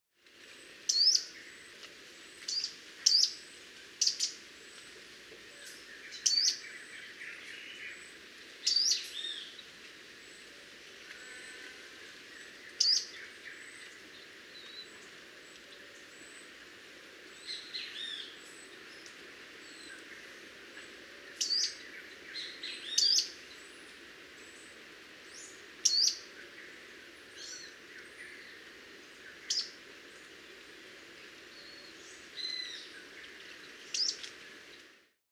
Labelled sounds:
Black-throated Antbird (Myrmophylax atrothorax)
- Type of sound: call
- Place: Peperpot, Commewijne, Suriname
- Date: 2007-03-14